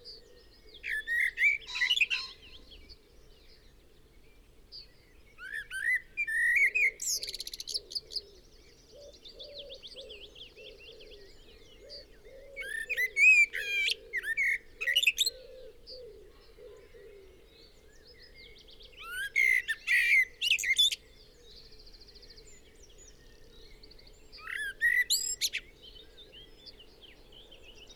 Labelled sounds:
Common Blackbird (Turdus merula)
- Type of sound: song